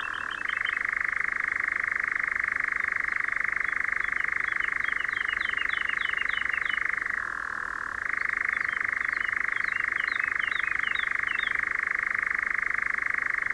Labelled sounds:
European Nightjar (Caprimulgus europaeus)
- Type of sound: song